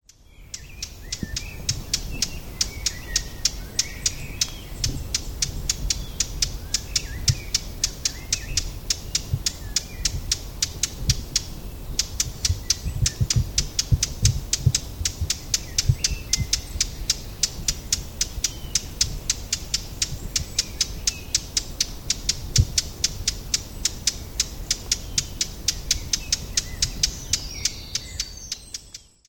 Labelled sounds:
Eurasian Blackcap (Sylvia atricapilla)
- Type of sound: alarm call
- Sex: male
- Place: Älvsjöskogen, Stockholm, Sweden
- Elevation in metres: 60
- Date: 2019-07-13 08:30